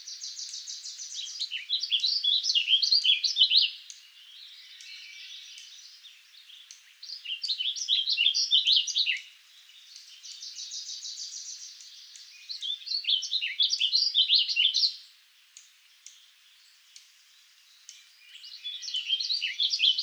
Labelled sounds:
Warbling Vireo (Vireo gilvus)
- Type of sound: song